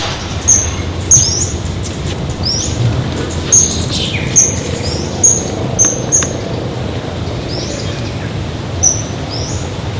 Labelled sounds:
Cerulean Kingfisher (Alcedo coerulescens)
- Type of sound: call
- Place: Hutan Lindung, Penjaringan (near North Jakarta), Kota Jakarta Utara, Daerah Khusus Ibukota Jakarta, Indonesia
- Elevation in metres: 0
- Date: 2015-06-02 10:30